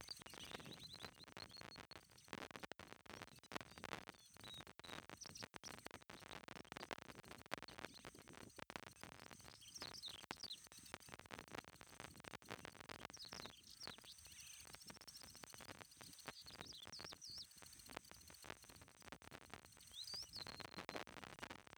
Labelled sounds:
Sykes's Lark (Galerida deva)
- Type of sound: song